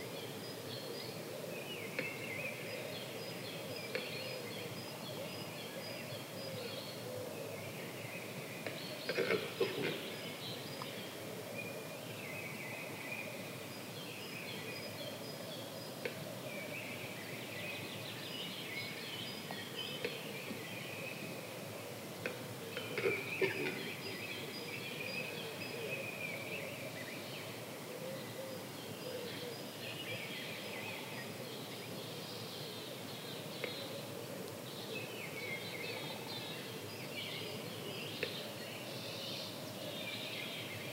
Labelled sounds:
Western Capercaillie (Tetrao urogallus)
- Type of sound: call